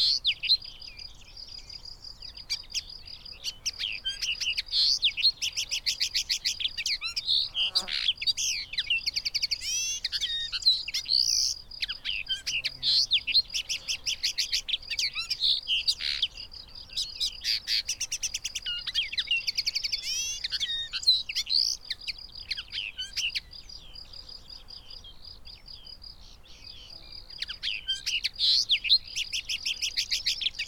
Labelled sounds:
Common Linnet (Linaria cannabina)
- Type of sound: song